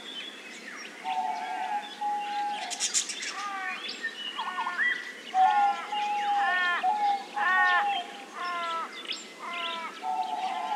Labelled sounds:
Diamond Dove (Geopelia cuneata)
- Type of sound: song